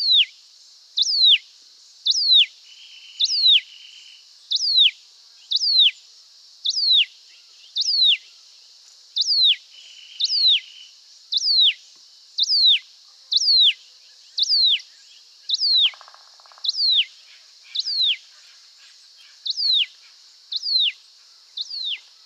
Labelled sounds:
Hutton's Vireo (Vireo huttoni)
- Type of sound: song